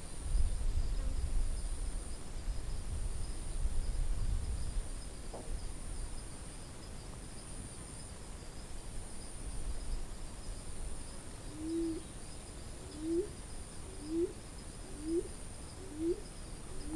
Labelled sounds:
Superb Fruit Dove (Ptilinopus superbus)
- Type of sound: call